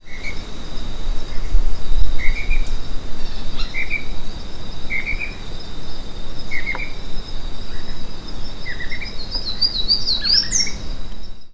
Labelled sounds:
Plain Antvireo (Dysithamnus mentalis)
- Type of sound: call
- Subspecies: mentalis
- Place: San Ignacio, Argentina
- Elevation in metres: 100
- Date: 2015-05-01 07:00
- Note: Estrato bajo, borde de selva en una picada. Parque Provincial Teyú cuaré